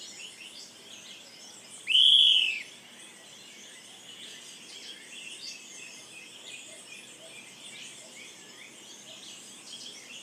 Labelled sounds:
Yellow-bellied Elaenia (Elaenia flavogaster)
- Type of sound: call